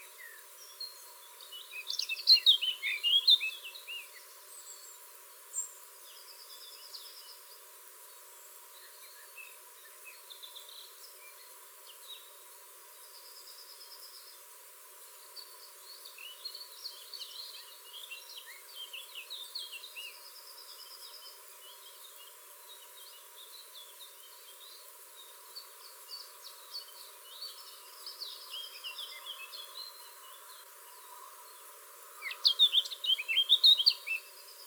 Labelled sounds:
Eurasian Blackcap (Sylvia atricapilla)
- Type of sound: song
- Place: Bobingen / Schwettinger -in Bayern, Germany
- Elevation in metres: 516
- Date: 2018-07-19